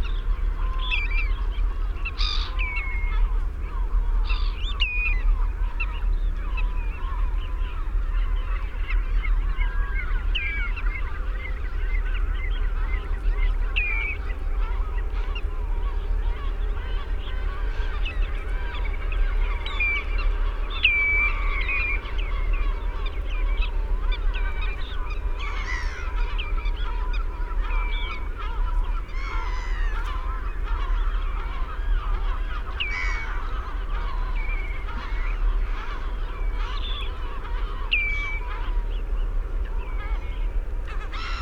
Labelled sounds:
Black-headed Gull (Chroicocephalus ridibundus)
- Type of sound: call